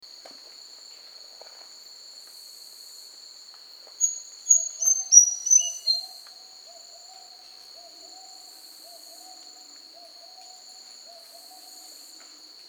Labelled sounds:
Rufous Fantail (Rhipidura rufifrons)
- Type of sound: song
- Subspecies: torrida
- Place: Nickel Mine Road, Mt Limber, Weda Tengah, Kabupaten Halmahera Tengah, Maluku Utara, Indonesia
- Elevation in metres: 1000
- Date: 2017-08-17 09:20
- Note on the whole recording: Same bird as XC413599